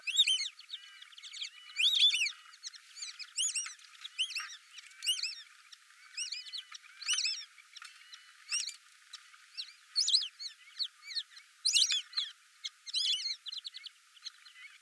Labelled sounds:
White-faced Whistling Duck (Dendrocygna viduata)
- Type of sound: call
- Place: Seasonal lake, near Ol Tukai, Amboseli, Kajiado County, Kenya
- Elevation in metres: 1100
- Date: 2017-10-24 11:52
- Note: Small group on seasonal lake, calling while feeding. Recording amplified and background noise under 1200 kHz removed using Audacity